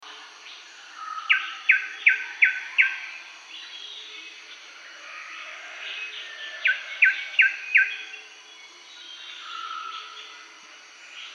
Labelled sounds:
Pin-striped Tit-Babbler (Mixornis gularis)
- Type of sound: song
- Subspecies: gularis
- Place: Taman Negara: Merapoh entrance road, Pahang, Malaysia
- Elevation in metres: 180
- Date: 2016-08-24 07:59